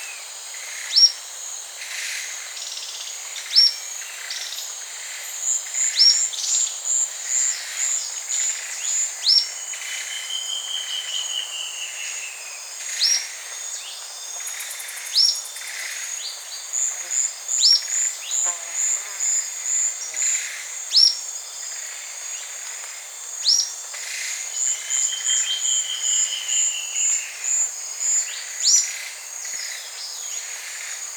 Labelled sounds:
Blue-crowned Manakin (Lepidothrix coronata)
- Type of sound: call
- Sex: male
- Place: Sani Lodge, Sucumbíos, Ecuador
- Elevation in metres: 240
- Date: 2019-05-17 10:00